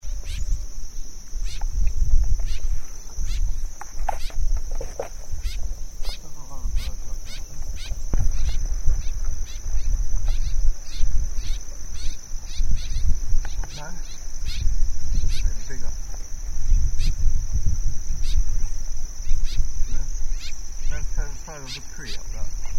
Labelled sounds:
White-breasted Woodswallow (Artamus leucorynchus)
- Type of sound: call
- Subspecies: albiventer
- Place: Gunung Ambang, Sulawesi, Indonesia
- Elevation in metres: 1100
- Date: 2011-08-17 11:15